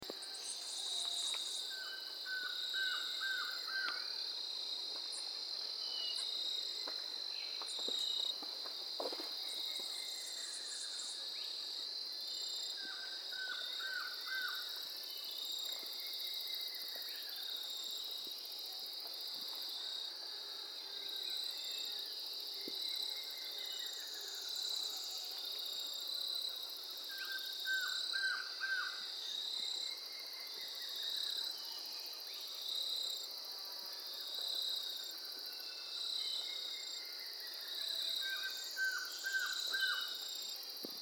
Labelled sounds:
Collared Trogon (Trogon collaris)
- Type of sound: song
- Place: Within hour walk, down Plataforma, San Martin, Peru
- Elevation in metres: 1500
- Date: 2013-09-22 07:28